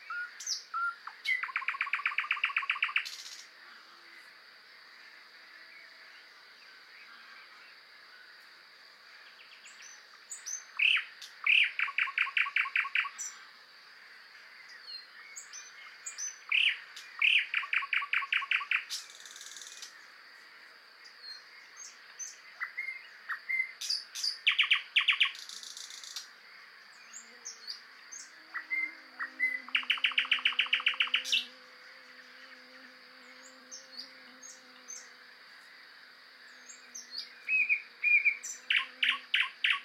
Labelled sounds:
Thrush Nightingale (Luscinia luscinia)
- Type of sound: song